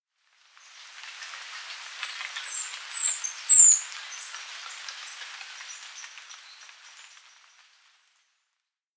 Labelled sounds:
Brown Inca (Coeligena wilsoni)
- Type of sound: song
- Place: Reserva Natural río Ñambí, Vereda el Barro, Altaquer, Barbacoas, Nariño., Colombia
- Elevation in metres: 1300
- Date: 2014-01-28 08:55